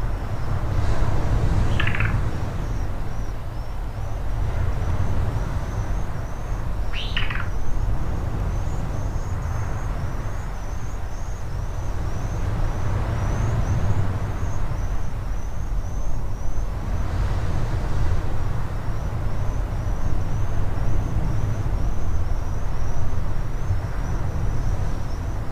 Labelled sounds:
White-rumped Swift (Apus caffer)